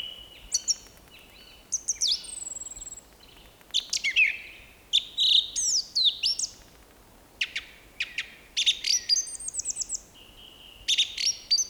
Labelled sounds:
Song Thrush (Turdus philomelos)
- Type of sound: song